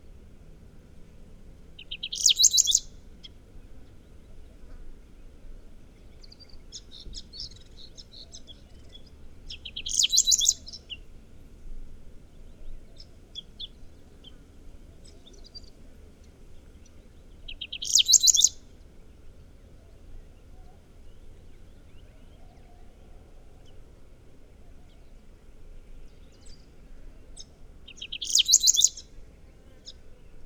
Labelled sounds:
Cinnamon-breasted Bunting (Emberiza tahapisi)
- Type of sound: song